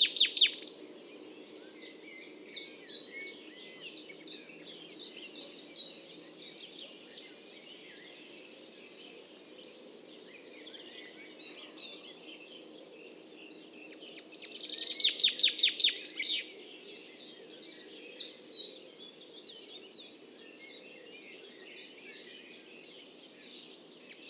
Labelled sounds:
Common Chaffinch (Fringilla coelebs)
- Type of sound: song